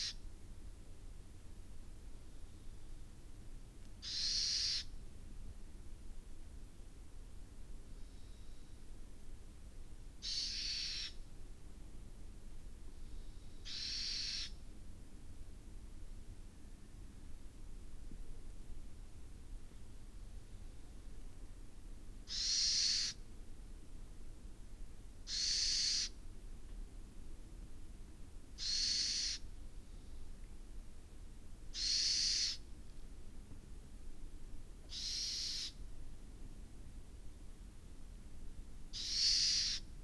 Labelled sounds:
Little Owl (Athene noctua)
- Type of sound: call